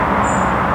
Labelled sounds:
European Robin (Erithacus rubecula)
- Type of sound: "srii" call, call
- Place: Parc de Saint-Cloud (near Saint-Cloud), Hauts-de-Seine, Île-de-France, France
- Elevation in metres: 130
- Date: 2019-08-30 07:00